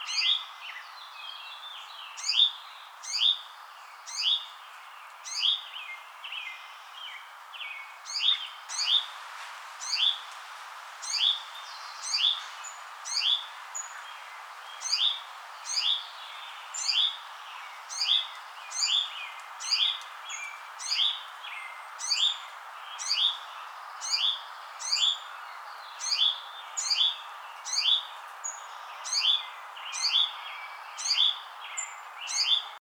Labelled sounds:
Hutton's Vireo (Vireo huttoni)
- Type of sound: song